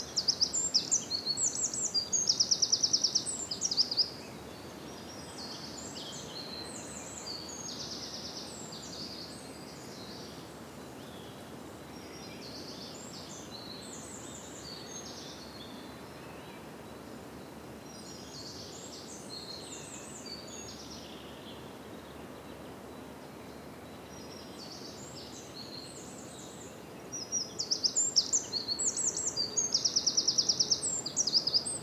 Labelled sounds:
Eurasian Wren (Troglodytes troglodytes)
- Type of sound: song